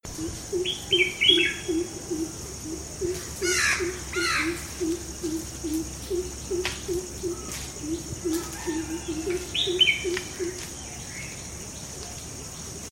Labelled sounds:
Greater Coucal (Centropus sinensis)
- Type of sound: song
- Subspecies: parroti
- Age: adult
- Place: Amba, Shahuwadi Taluka, Kolhapur, India
- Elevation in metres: 600
- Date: 2011-06-05 06:30